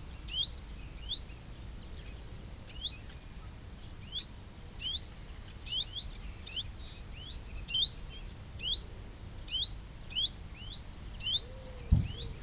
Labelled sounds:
Common Chiffchaff (Phylloscopus collybita)
- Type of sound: call